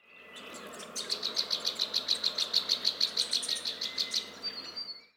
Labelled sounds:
Brown-headed Honeyeater (Melithreptus brevirostris)
- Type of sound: call
- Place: Wog Wog, New South Wales, Australia
- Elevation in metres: 700
- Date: 2014-10-03 08:00